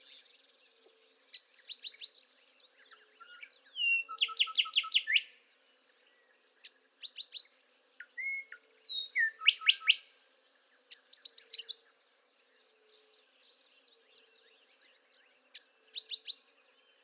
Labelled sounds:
Sinaloa Wren (Thryophilus sinaloa)
- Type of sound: song